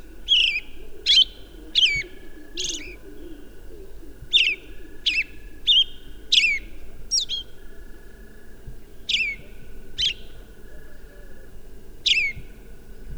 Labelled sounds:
American Robin (Turdus migratorius)
- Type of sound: song